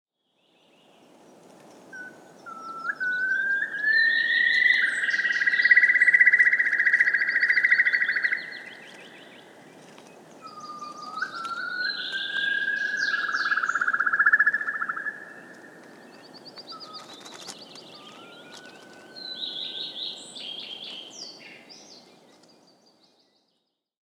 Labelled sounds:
Eurasian Whimbrel (Numenius phaeopus)
- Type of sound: song
- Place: Älvdalen Municipality, Dalarna County, Sweden
- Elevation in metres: 700
- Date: 2022-05-30 04:00